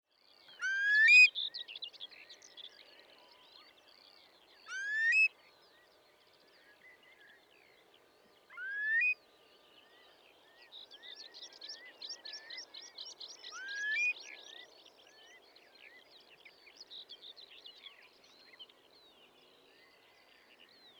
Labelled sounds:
Eurasian Curlew (Numenius arquata)
- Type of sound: call
- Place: Kråks skjutfält, Karlsborg, Västergötland, Sweden
- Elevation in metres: 100
- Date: 2019-06-15 06:50